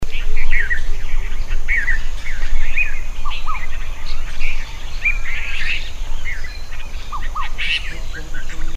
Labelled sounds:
Red-vented Bulbul (Pycnonotus cafer)
- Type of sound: call
- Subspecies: bengalensis
- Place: Nameri National Park, Assam, India
- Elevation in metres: 100
- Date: 2011-04-24 07:30